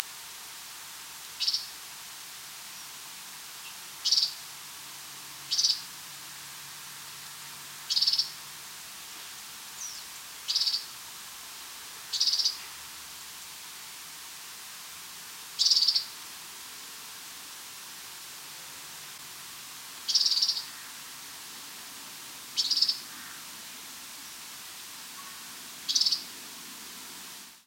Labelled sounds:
European Serin (Serinus serinus)
- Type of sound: call
- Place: Karlsruhe (near Eggenstein-Leopoldshafen), Karlsruhe, Baden-Württemberg, Germany
- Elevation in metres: 110
- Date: 2018-12-25 16:30